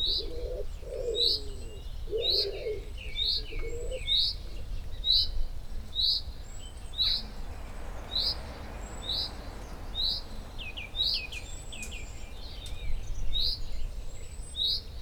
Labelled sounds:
Common Chaffinch (Fringilla coelebs)